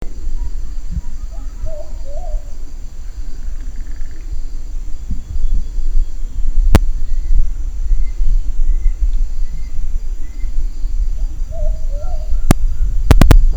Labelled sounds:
Plumbeous Pigeon (Patagioenas plumbea)
- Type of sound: song
- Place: Ramal Icuriã, Assis Brasil, Acre, Brazil
- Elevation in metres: 320
- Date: 2013-06-26 08:00